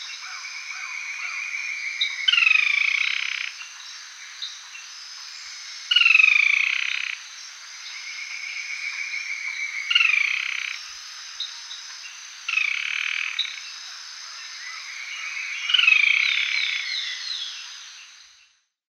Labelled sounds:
Chestnut-crowned Foliage-gleaner (Automolus rufipileatus)
- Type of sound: song